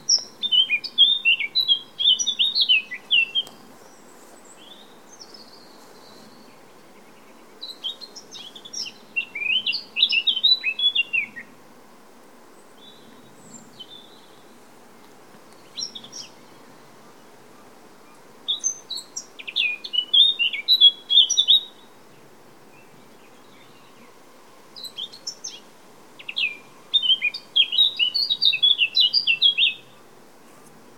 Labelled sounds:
Garden Warbler (Sylvia borin)
- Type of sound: song
- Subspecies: borin
- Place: Hickling Broad NNR, United Kingdom
- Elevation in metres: 0
- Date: 2022-05-10 20:30